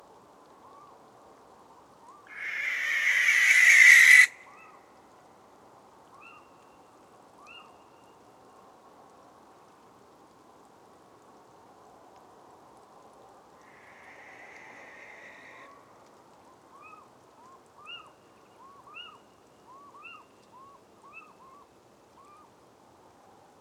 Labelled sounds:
Western Barn Owl (Tyto alba)
- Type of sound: flight call
- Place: Hessay, York, England, United Kingdom
- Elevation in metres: 20
- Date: 2024-03-13 01:30
- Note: flight call; unmodified recording